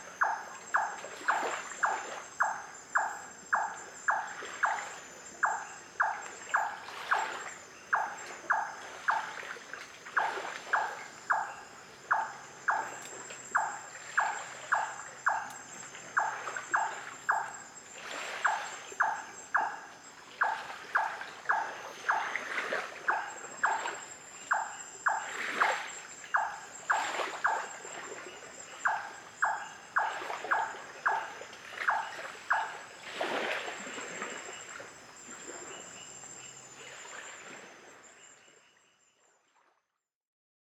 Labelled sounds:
Large-tailed Nightjar (Caprimulgus macrurus)
- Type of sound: song